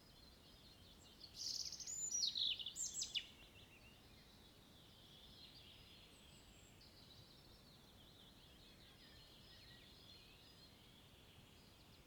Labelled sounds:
European Robin (Erithacus rubecula)
- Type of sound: song